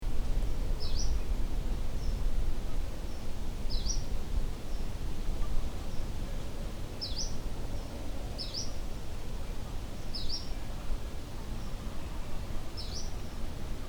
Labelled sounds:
Hume's Leaf Warbler (Phylloscopus humei)
- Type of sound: call
- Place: Gibraltar Point NNR (near Skegness), Lincolnshire, England, United Kingdom
- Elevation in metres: 0
- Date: 2013-12-04 09:30